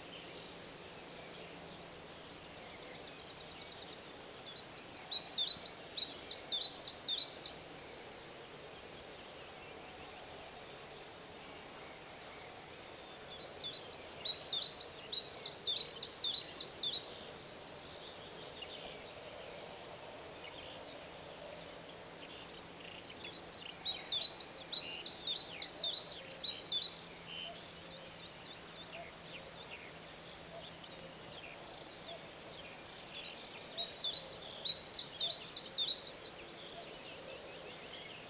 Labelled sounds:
Common Chiffchaff (Phylloscopus collybita)
- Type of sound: song